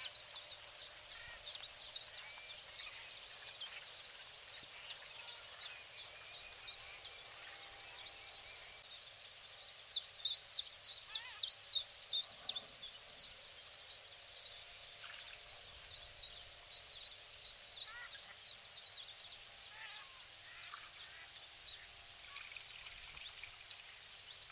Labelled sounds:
Common Chiffchaff (Phylloscopus collybita)